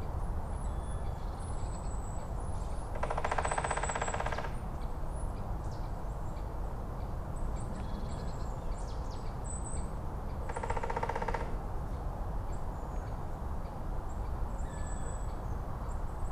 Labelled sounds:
Black Woodpecker (Dryocopus martius)
- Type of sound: drumming